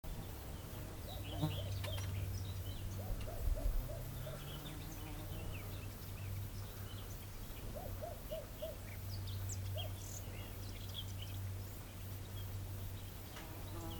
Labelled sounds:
Common Whitethroat (Curruca communis)
- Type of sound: song
- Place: Rapino, Provincia di Chieti, Abruzzo, Italy
- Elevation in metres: 800
- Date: 2017-06-25 12:00
- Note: in the country